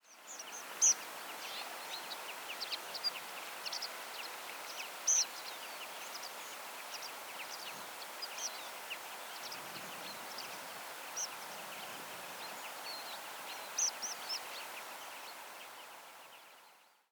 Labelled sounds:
Tree Pipit (Anthus trivialis)
- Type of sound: flight call
- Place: Vuosaari, Helsinki, Uusimaa, Finland
- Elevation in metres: 40
- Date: 2021-09-11 09:05